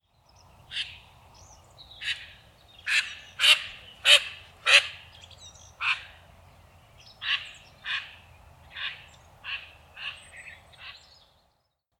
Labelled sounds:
Eurasian Teal (Anas crecca)
- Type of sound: flight call
- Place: Skärjavan, Rönnholm, Nordmaling Municipality, Västerbottens län, Sweden
- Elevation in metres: 10
- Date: 2020-05-06 04:00